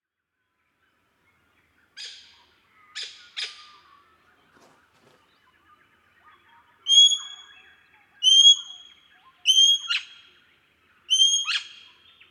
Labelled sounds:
Australian King Parrot (Alisterus scapularis)
- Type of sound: call, song
- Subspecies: scapularis
- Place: Kings Plains National Park, New South Wales, Australia
- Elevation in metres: 900
- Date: 2018-09-11 08:30